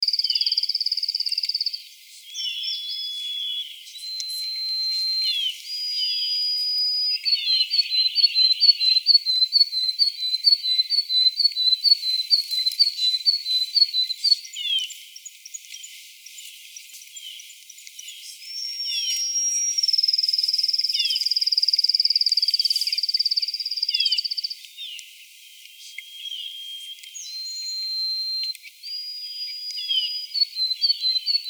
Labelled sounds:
Hume's Bush Warbler (Horornis brunnescens)
- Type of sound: song
- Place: Mandala Pass, Arunachal Pradesh, India
- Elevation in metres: 3000
- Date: 2012-04-20 11:30
- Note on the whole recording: Same bird as on XC100859. This cut has been filtered to remove talking. Not much to look at, but what a wonderful song!